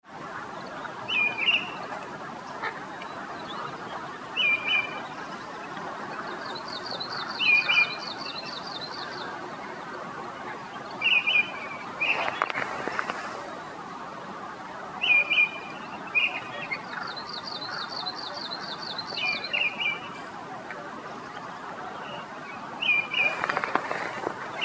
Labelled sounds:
Eyebrowed Thrush (Turdus obscurus)
- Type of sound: song
- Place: Malka, Yelizovsky District, Kamchatka Krai, Russian Federation
- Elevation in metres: 260
- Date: 2019-06-27 06:00